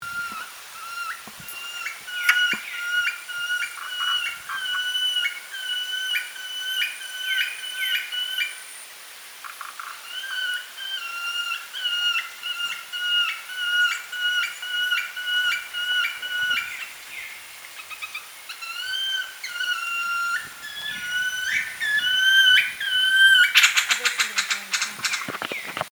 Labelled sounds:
Long-billed Woodcreeper (Nasica longirostris)
- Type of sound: song
- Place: Alta Floresta, Mato Grosso, Brazil
- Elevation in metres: 240
- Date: 2018-09-03 15:30